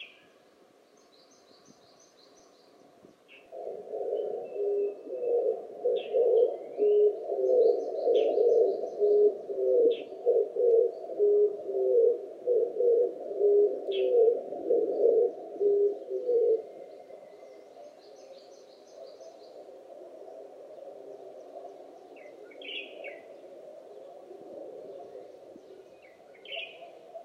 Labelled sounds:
Oriental Turtle Dove (Streptopelia orientalis)
- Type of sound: song